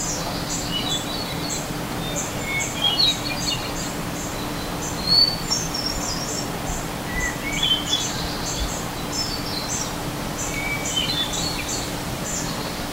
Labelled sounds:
Hermit Thrush (Catharus guttatus)
- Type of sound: song